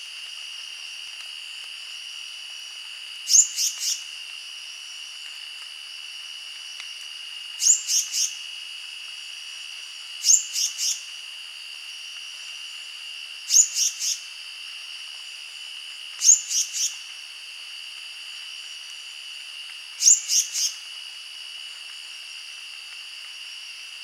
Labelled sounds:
Black-naped Monarch (Hypothymis azurea)